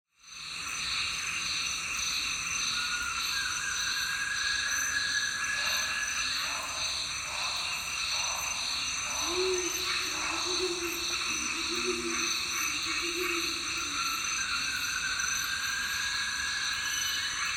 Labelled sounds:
Common Paradise Kingfisher (Tanysiptera galatea)
- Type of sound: song
- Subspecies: galatea
- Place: near Malagufuk, Klasow Valley, Sorong, Papua Barat, Indonesia
- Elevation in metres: 100
- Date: 2019-08-19 17:00